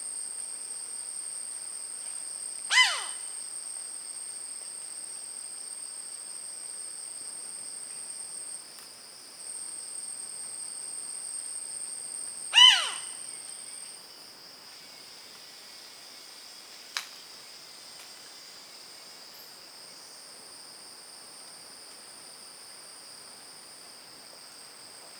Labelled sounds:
Guianan Cock-of-the-rock (Rupicola rupicola)
- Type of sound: call, song
- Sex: male
- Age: adult
- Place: Urania, Mitú, Colombia
- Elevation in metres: 170
- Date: 2023-03-03 10:47